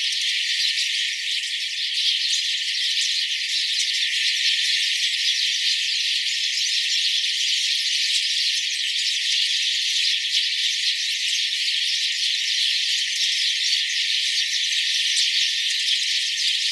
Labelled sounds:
Eurasian Tree Sparrow (Passer montanus)